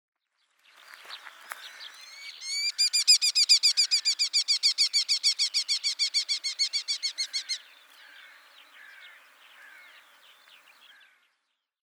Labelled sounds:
Red-footed Falcon (Falco vespertinus)
- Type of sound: call
- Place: Arikti, Akmola, Kazakhstan
- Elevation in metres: 320
- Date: 2013-06-18 16:45
- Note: Call of female when male approaches